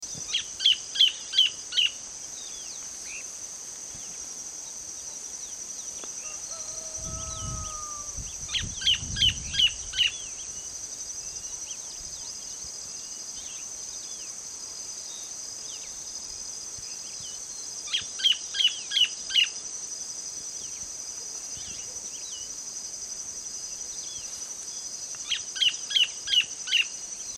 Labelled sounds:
Orange-breasted Thornbird (Phacellodomus ferrugineigula)
- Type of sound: song
- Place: Juiz de Fora, Minas Gerais, Brazil
- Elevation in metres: 700
- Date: 2013-12-22 10:30